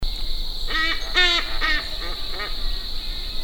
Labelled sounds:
Silvery-cheeked Hornbill (Bycanistes brevis)
- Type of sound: call
- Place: Amani Mountain Reserve, Tanga, Tanzania
- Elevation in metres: 1100
- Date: 1999-09-11 09:35